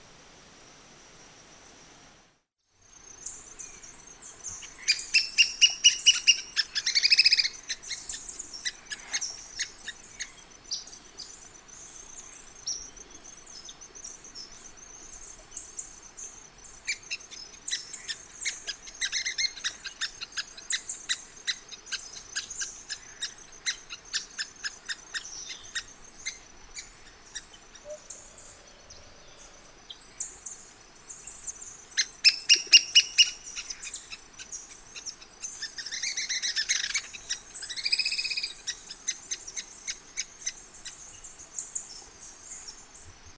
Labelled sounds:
Plumbeous-crowned Tyrannulet (Phyllomyias plumbeiceps)